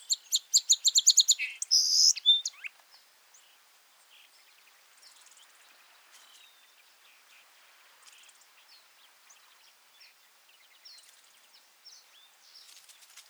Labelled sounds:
Song Sparrow (Melospiza melodia)
- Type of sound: song